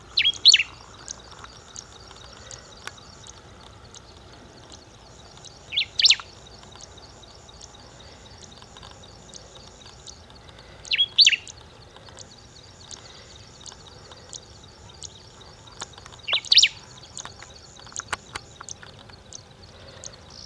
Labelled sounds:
Bristled Grassbird (Schoenicola striatus)
- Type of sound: call, song
- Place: Char Majhardiar, Bank of River Padma, Paba, Rajshahi., Bangladesh
- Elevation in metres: 18
- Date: 2016-05-11 11:00
- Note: I saw it calling seating on a tree in the bank of river Padma 5 to five kilometers south from Rajshahi city. It was most probably their breeding season, so I think it was breading call. The habitat was a grass land. This recording is not modified, I have uploaded as it was